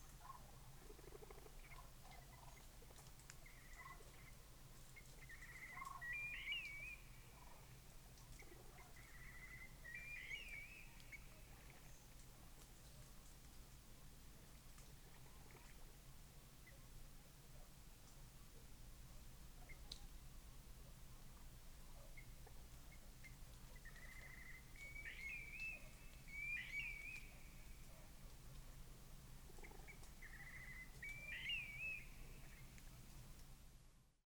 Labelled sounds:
Grey Plover (Pluvialis squatarola)